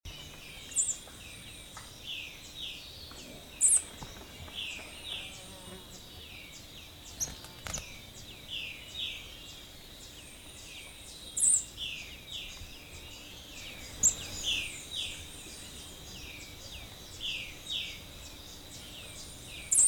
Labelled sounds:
Beryl-spangled Tanager (Tangara nigroviridis)
- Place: Vereda El Laurel, Hacienda Termópilas, Colombia
- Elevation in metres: 2250
- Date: 2002-02-24